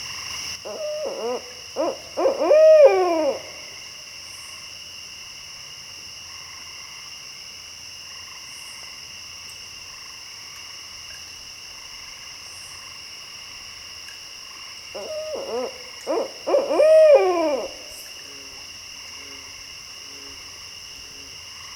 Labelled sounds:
Barred Owl (Strix varia)
- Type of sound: call